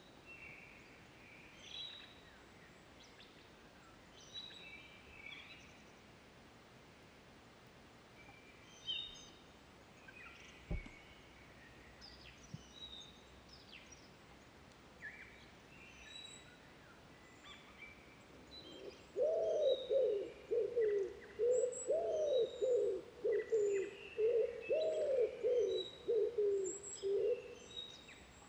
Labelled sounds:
Common Wood Pigeon (Columba palumbus)
- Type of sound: song